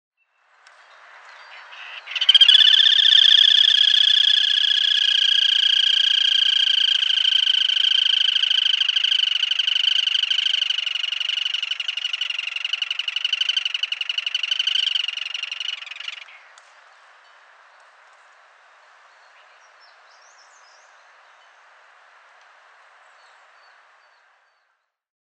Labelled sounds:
Black-tailed Crake (Zapornia bicolor)
- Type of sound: song
- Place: Lower Mandala road, Arrunachal Pradesh, India
- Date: 2018-04-05 17:30